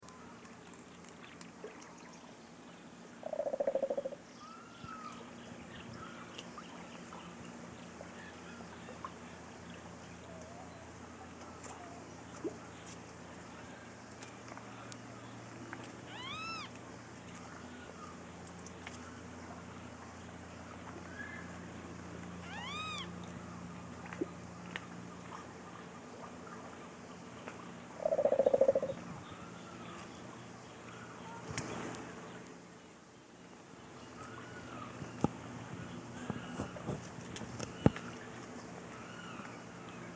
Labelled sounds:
Stripe-backed Bittern (Ixobrychus involucris)
- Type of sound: growl
- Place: Km 79, Transchaco Hwy. W of Asuncion, Paraguay
- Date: 1990-08-19 14:35
- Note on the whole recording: last part of XC17035. Spotted Rail was also present but apparently silent). See: Behrstock, R.A. 1996. Voices of Stripe-backed Bittern Ixobrychus involucris, Least Bittern I. exilis, and Zigzag Heron Zebrilus undulatus, with notes on distribution. Cotinga 5: 55-61